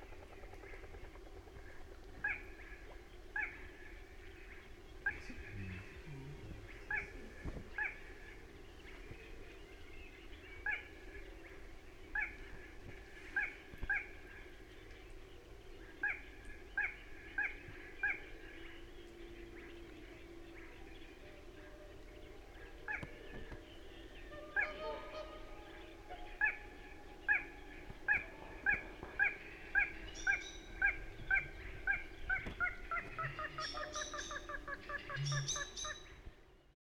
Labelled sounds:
Little Crake (Zapornia parva)
- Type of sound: song